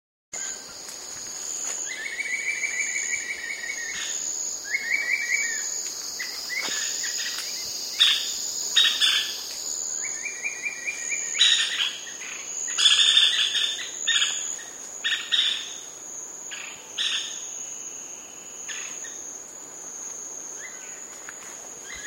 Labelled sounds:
Bright-rumped Attila (Attila spadiceus)
- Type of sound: call, song
- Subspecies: uropygiatus
- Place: Estação Ecológica de Murici, Alagoas, Brazil
- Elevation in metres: 110
- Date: 2014-01-28 08:00